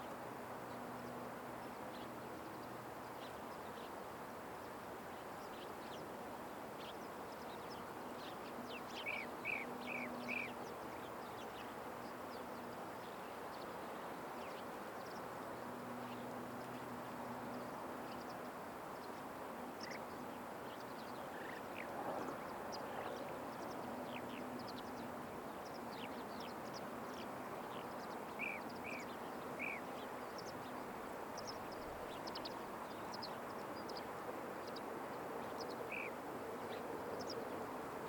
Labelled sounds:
Blue-cheeked Bee-eater (Merops persicus)
- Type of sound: flight call